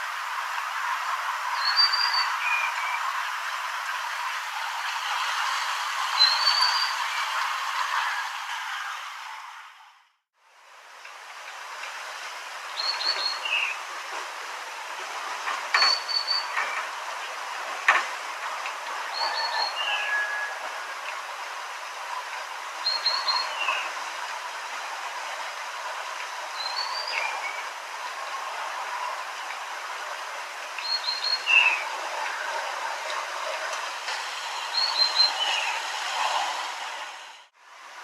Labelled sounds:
African Grey Flycatcher (Melaenornis microrhynchus)
- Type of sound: song